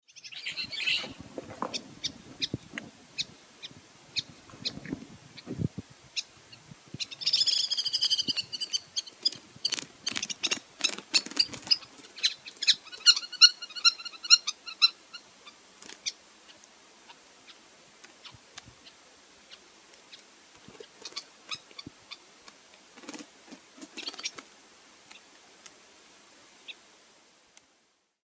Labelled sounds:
Cape Sugarbird (Promerops cafer)
- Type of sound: call, wing flapping
- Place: Clanwilliam, Cederberg, Western Cape, South Africa
- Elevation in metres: 800
- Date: 2017-07-01 05:30
- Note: Various parties of sugarbirds calling in the pre-dawn mist. Fluttering around with loud wingbeats and calling aggressively in response to playback, while flitting from protea to protea